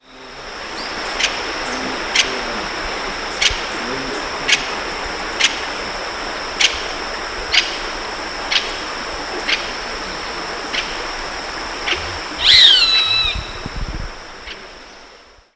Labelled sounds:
Ringed Kingfisher (Megaceryle torquata)
- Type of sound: call
- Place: Chan Chich Lodge, Belize
- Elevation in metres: 140
- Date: 2014-12-26 07:04
- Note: Calls given in flight, about 100m from mic